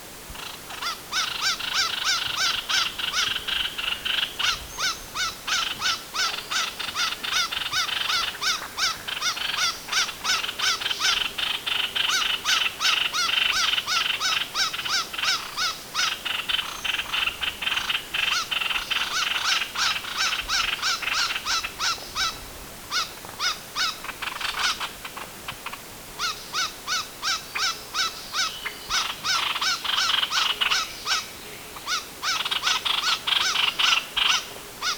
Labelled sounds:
Shelley's Greenbul (Arizelocichla masukuensis)
- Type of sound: call
- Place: Nyamigado camp (and day trips from here), Mafwemiro forest, Mpwapwa, Dodoma Region, Tanzania
- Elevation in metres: 1990
- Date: 2019-06-15 18:01